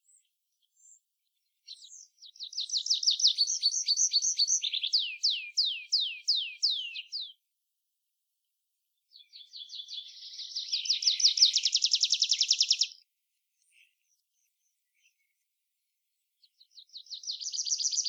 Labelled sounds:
Tree Pipit (Anthus trivialis)
- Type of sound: song